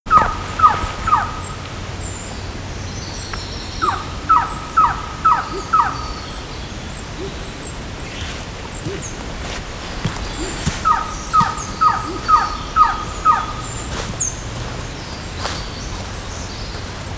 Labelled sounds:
Mountain Trogon (Trogon mexicanus)
- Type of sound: song
- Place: Mesa Campanero, Yécora, Sonora, Mexico
- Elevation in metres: 2100
- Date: 2022-08-08 07:00